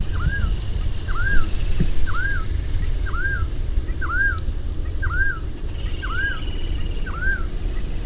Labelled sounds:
Yellow-billed Cacique (Amblycercus holosericeus)
- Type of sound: call
- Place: Minatitlán, Minatitlán, Veracruz, Mexico
- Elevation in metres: 30
- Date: 2019-02-07 18:00